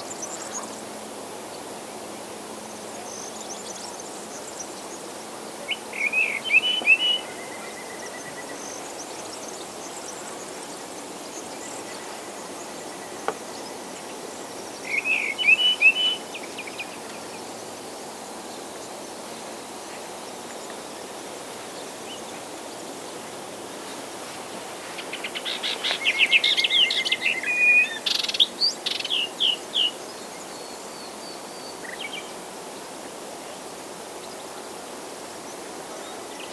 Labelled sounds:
Western Orphean Warbler (Curruca hortensis)
- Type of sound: song